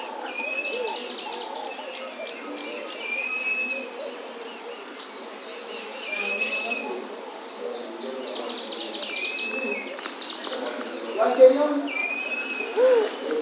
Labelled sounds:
Blue-naped Mousebird (Urocolius macrourus)
- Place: Kilimanjaro International Airport (near Makao Mapya), Hai, Kilimanjaro Region, Tanzania
- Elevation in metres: 900
- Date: 2023-04-29 17:00